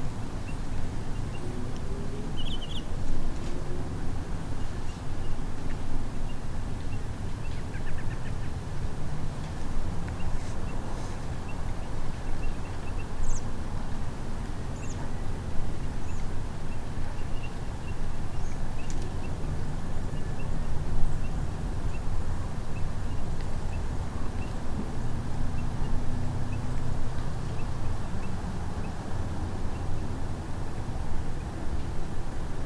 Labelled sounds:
Pine Grosbeak (Pinicola enucleator)
- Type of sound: call